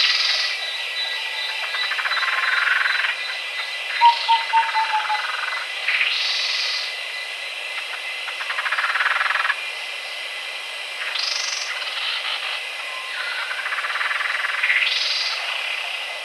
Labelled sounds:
Chestnut-winged Babbler (Cyanoderma erythropterum)